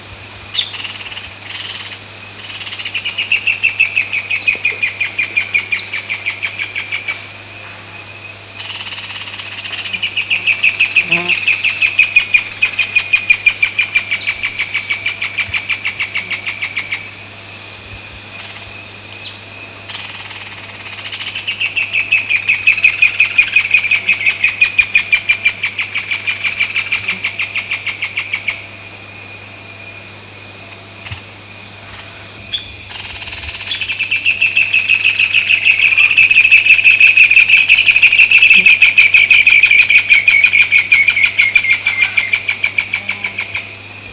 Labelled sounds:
Pale-legged Hornero (Furnarius leucopus)
- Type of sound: call
- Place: Cocha Cashu Biological Station, Manu National Park, Peru
- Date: 2001-10-02
- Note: Recording (but not sound of interest) edited. series of calls by 2 birds, not at natural rate, songs overlapping. Habitat: Evergreen lowland forest, Flood plain forest. Ref: CC9B724